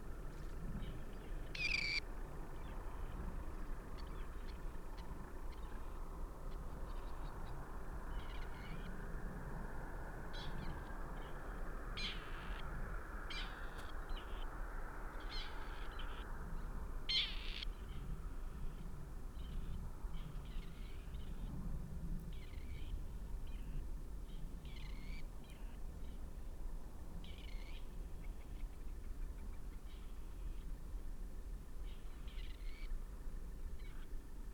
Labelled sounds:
Grey Partridge (Perdix perdix)
- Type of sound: call